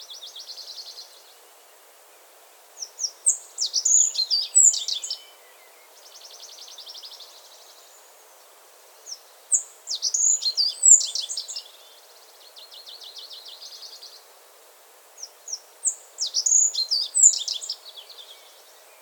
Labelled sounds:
Rock Bunting (Emberiza cia)
- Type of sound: song